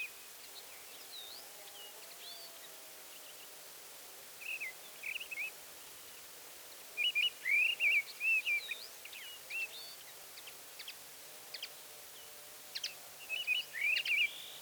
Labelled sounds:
Mistle Thrush (Turdus viscivorus)